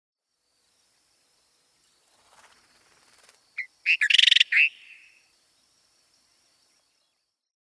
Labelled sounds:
Western Meadowlark (Sturnella neglecta)
- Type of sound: call
- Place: Peachtree Rd, Monterey County, California, United States
- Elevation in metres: 440
- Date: 2022-03-31 10:14